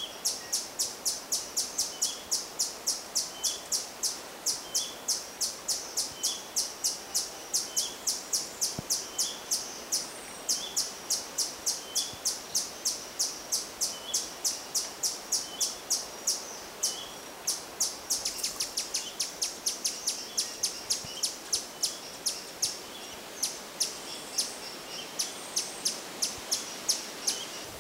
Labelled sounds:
Rufous-tailed Hummingbird (Amazilia tzacatl)